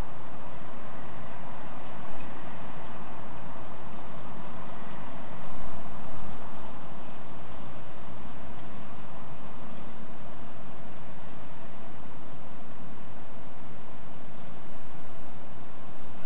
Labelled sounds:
Tawny Owl (Strix aluco)